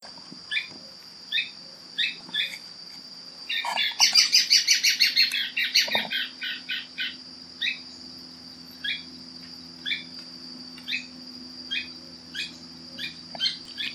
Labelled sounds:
Rusty-backed Spinetail (Cranioleuca vulpina)
- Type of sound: call, song
- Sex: female, male
- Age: adult
- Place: Aparecida de Goiânia, Viveiro Madeira Real, Goiás, Brazil
- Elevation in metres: 750
- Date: 2022-03-26 7:03